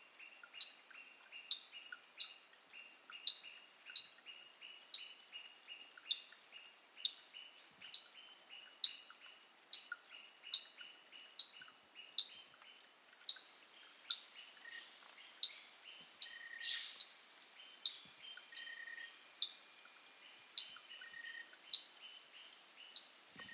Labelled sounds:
Louisiana Waterthrush (Parkesia motacilla)
- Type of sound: call
- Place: REMM-- El Chalate Grande, Sonora, MX, Mexico
- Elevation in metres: 650
- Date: 2014-12-13 17:45
- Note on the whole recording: Calls from a foraging bird at dusk, foraging over a pool. Second cut of this individual; same as XC501527